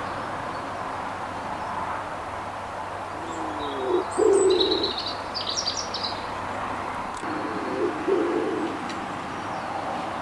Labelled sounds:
Common Wood Pigeon (Columba palumbus)
- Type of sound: call